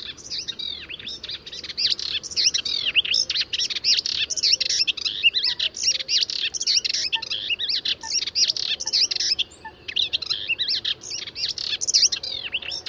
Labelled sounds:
Melodious Warbler (Hippolais polyglotta)
- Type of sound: song